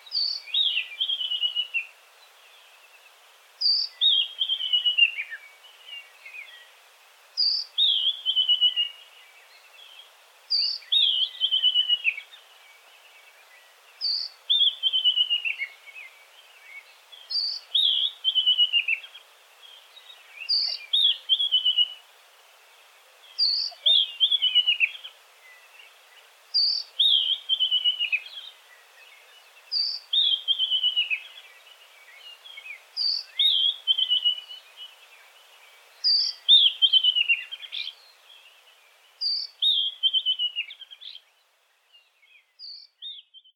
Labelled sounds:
White-browed Scrub Robin (Cercotrichas leucophrys)
- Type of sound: song